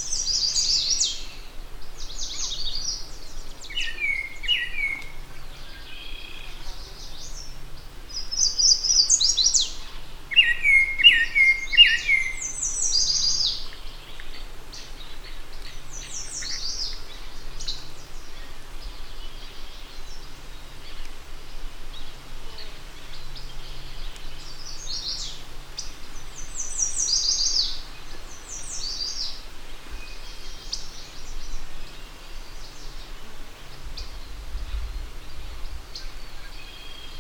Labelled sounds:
Baltimore Oriole (Icterus galbula)